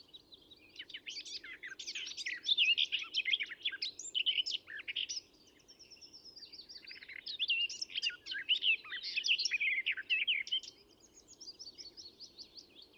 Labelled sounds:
Garden Warbler (Sylvia borin)
- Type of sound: song